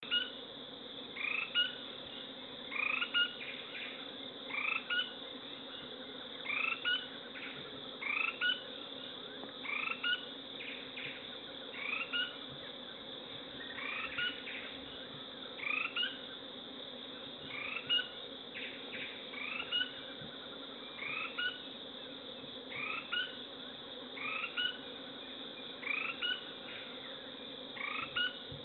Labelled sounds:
Chestnut-throated Spinetail (Synallaxis cherriei)
- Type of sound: song
- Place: Quebrada Upaquihua, San Martin dept., Peru
- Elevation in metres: 260
- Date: 2015-06-27 08:00